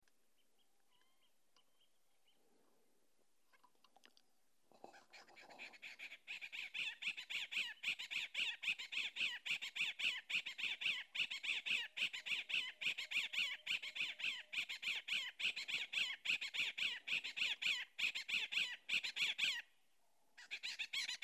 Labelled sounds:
Southern Pied Babbler (Turdoides bicolor)
- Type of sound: call
- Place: Steenkamp, Tswalu Kalahari, Kuruman, Northern Cape, South Africa
- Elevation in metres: 1200
- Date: 2013-10-23 14:30
- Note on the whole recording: Bird calling from dense acacia bush, small group